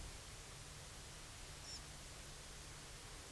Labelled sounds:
European Pied Flycatcher (Ficedula hypoleuca)
- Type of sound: nocturnal flight call
- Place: Tjele, Viborg Municipality, Central Denmark Region, Denmark
- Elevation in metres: 10
- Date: 2022-08-18 03:00